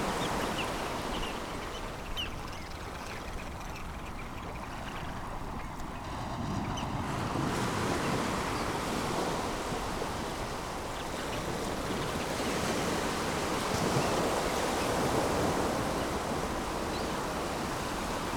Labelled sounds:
Ruddy Turnstone (Arenaria interpres)
- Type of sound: call